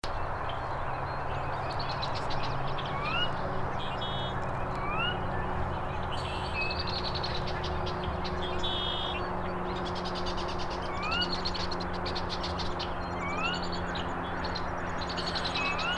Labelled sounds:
Sora (Porzana carolina)
- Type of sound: Recorded on a Marantz PMD661 recorder using a Sennheiser ME66 microphone. playback-used:no